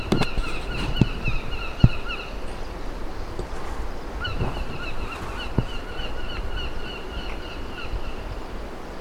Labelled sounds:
Orange-breasted Falcon (Falco deiroleucus)
- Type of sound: flight call
- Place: Acampamento base do Monte Roraima, Venezuela
- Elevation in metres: 1900
- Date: 2017-02-04 07:00